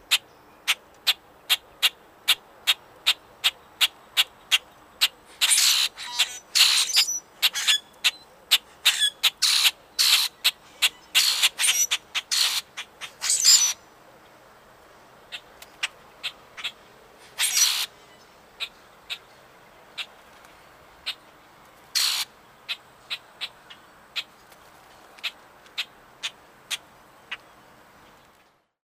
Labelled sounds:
Common Grackle (Quiscalus quiscula)
- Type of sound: call